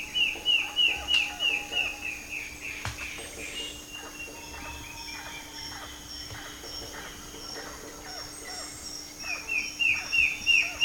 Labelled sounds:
Black-headed Antbird (Percnostola rufifrons)